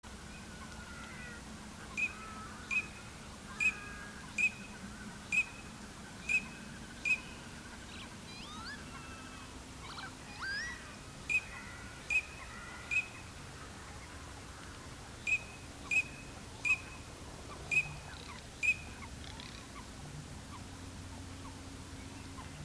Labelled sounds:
Eurasian Teal (Anas crecca)
- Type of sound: flight call
- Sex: male
- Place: Priyutnoye, Priyutnenskiy rayon, Respublika Kalmykiya, Russian Federation
- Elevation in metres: 20
- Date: 2017-04-14 02:30